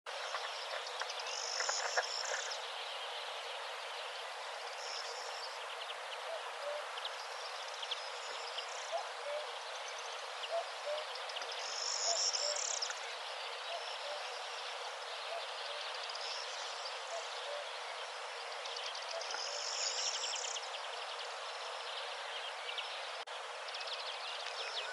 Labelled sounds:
Corn Bunting (Emberiza calandra)
- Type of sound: song
- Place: dehesa tornero, coria del río, sevilla, andalucía, Spain
- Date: 2015-04-03